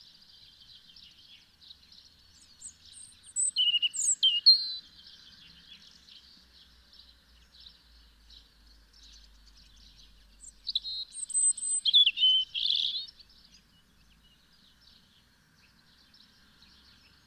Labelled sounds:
European Robin (Erithacus rubecula)
- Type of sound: song